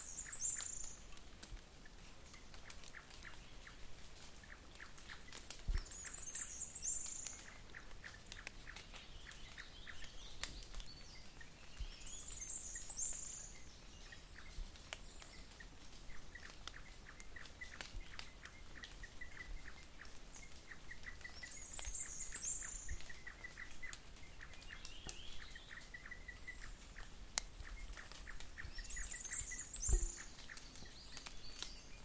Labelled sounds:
Blackish Tapaculo (Scytalopus latrans)
- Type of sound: song